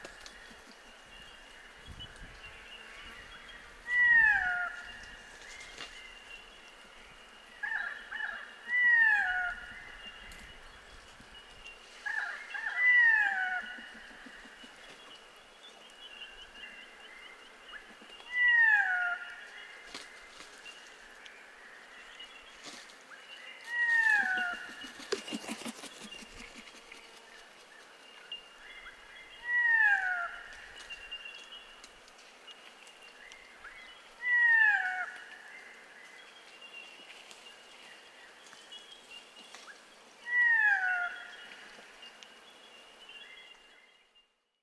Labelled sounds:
Pied Currawong (Strepera graculina)
- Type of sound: song